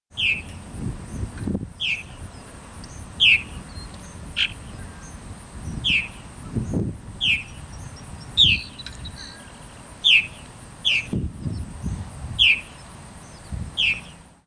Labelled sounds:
Purple Martin (Progne subis)
- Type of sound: call
- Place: Charles E. Price Memorial Park, Middletown, New Castle County, Delaware, United States
- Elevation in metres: 20
- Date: 2013-07-28 08:31